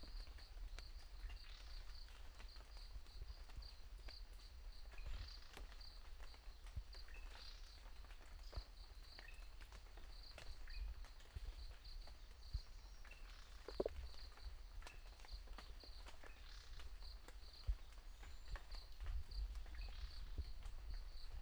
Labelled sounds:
Grey-breasted Wood Wren (Henicorhina leucophrys)
- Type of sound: alarm call
- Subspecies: hilaris
- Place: sendero Bola de Oro, PN Machalilla, Manabí, Ecuador
- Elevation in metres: 500
- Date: 2021-12-16 10:00
- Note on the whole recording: Subspecies assigned by distribution